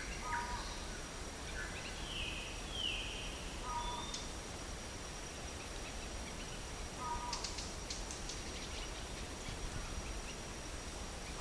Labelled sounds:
Broad-billed Motmot (Electron platyrhynchum)
- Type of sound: song